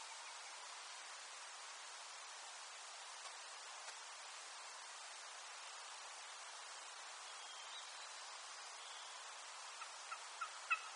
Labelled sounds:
Wilson's Snipe (Gallinago delicata)
- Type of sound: call